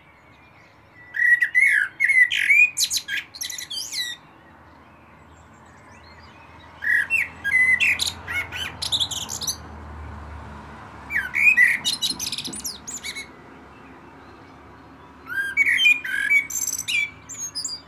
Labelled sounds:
Common Blackbird (Turdus merula)
- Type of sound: song